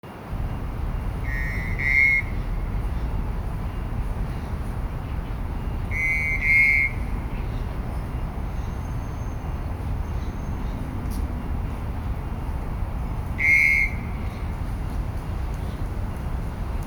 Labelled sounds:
Black-collared Starling (Gracupica nigricollis)
- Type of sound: call
- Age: adult
- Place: Taiwan (near Taipei), Taipei City, Taiwan
- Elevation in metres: 20
- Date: 2020-09-10 13:49